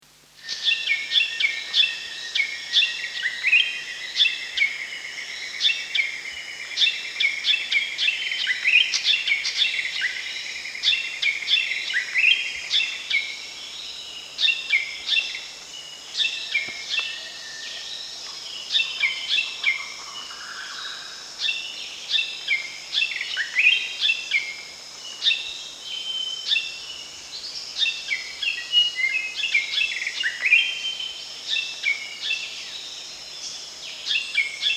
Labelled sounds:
Spotted Fantail (Rhipidura perlata)
- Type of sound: call, song
- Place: Borneo Rainforest Lodge, Danum Valley, Sabah, Borneo, Malaysia
- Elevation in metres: 240